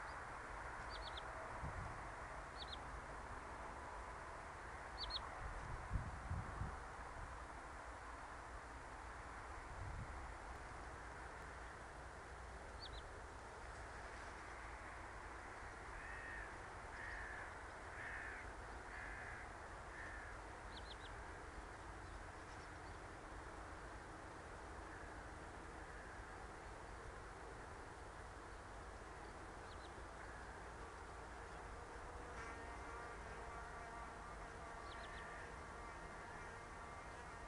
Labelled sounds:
Wood Sandpiper (Tringa glareola)
- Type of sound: flight call